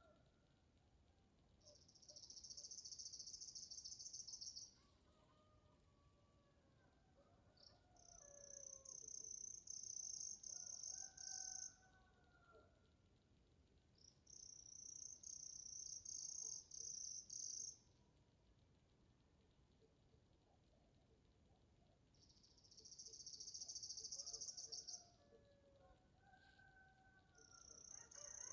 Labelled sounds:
Cyprus Wheatear (Oenanthe cypriaca)
- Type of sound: song